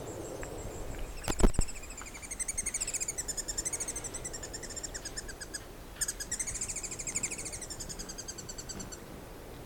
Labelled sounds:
Chiribiquete Emerald (Chlorostilbon olivaresi)
- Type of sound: call
- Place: Tepui, Puerto Santander, Amazonas, Colombia
- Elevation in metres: 300
- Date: 2019-08-18 12:50